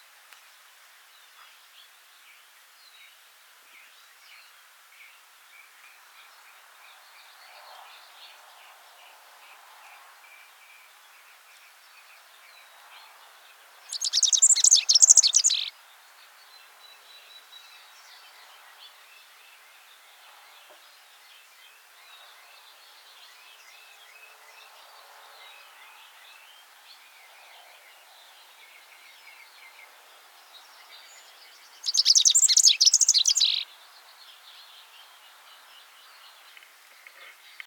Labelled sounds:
Rufous-crowned Sparrow (Aimophila ruficeps)
- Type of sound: song